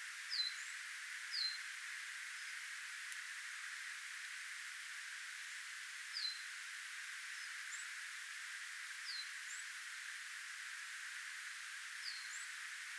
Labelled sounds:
Coal Tit (Periparus ater)
- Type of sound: call